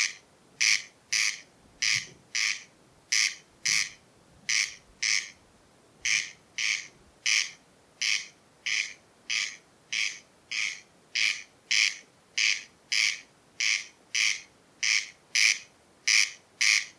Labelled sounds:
Corn Crake (Crex crex)
- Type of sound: song